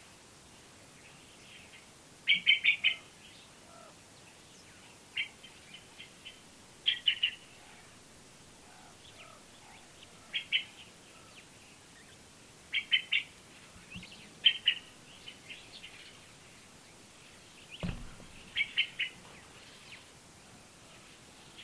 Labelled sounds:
Cape Bulbul (Pycnonotus capensis)
- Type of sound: call
- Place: Aberdeen Plain, Western District, Eastern Cape, South Africa
- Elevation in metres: 550
- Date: 2016-06-05 16:00
- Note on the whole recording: Several birds seen calling near a Syringa tree with berries